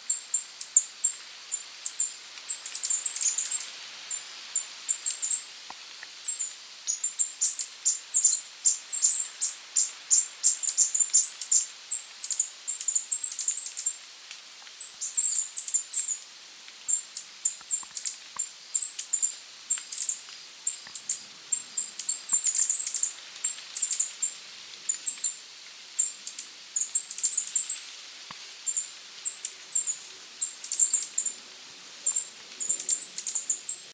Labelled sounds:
Spangle-cheeked Tanager (Tangara dowii)
- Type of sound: call